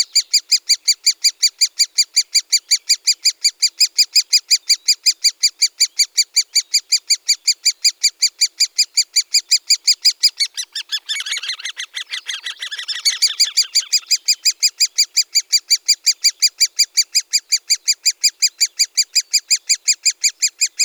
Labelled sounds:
Great Spotted Woodpecker (Dendrocopos major)